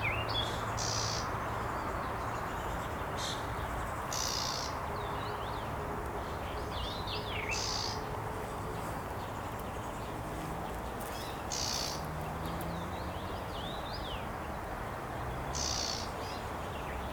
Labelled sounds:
Blyth's Reed Warbler (Acrocephalus dumetorum)
- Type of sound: alarm call